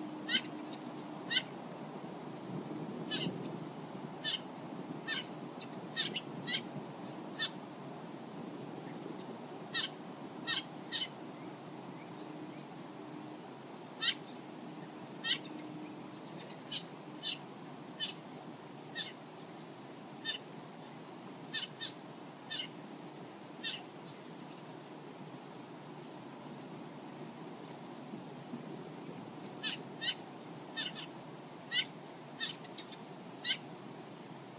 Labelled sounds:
Eurasian Tree Sparrow (Passer montanus)